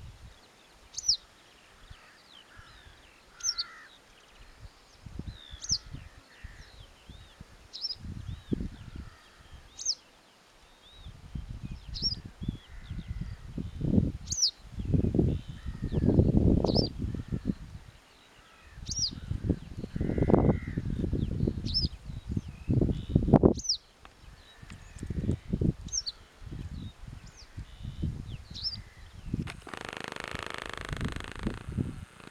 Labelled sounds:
Western Yellow Wagtail (Motacilla flava)
- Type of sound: song